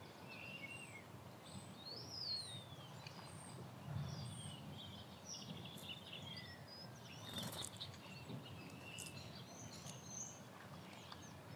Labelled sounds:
Common Starling (Sturnus vulgaris)
- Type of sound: alarm call, call, , lots of differge. sounds, sex uncertai
- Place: Bobingen / Schwettinger -in Bayern, Germany
- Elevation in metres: 516
- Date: 2022-03-13